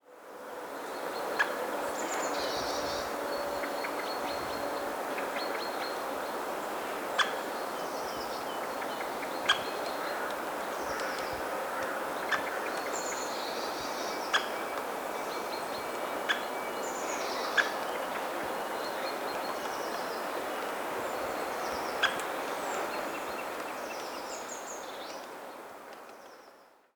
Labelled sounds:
White-backed Woodpecker (Dendrocopos leucotos)
- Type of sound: call
- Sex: female
- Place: Broända, Helsinki, Uusimaa, Finland
- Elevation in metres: 10
- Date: 2021-02-21 09:20